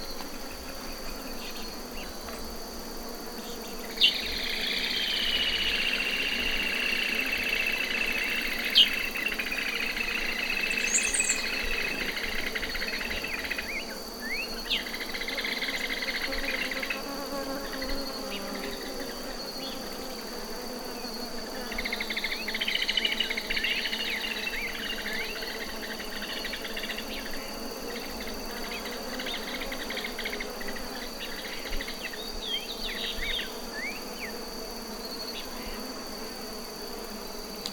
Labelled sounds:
Russet-crowned Crake (Rufirallus viridis)
- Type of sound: song